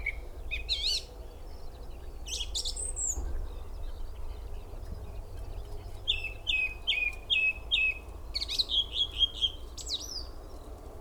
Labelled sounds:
Song Thrush (Turdus philomelos)
- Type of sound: song